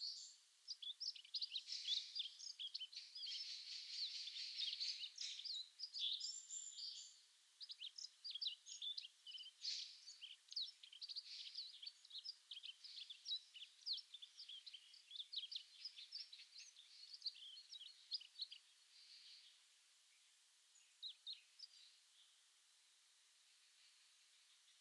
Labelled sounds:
Yellow-throated Bunting (Emberiza elegans)
- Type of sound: song